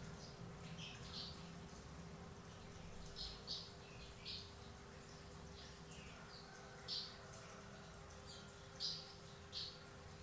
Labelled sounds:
Eurasian Crag Martin (Ptyonoprogne rupestris)